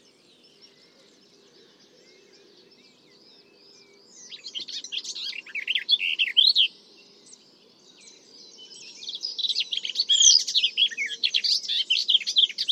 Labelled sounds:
Garden Warbler (Sylvia borin)
- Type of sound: song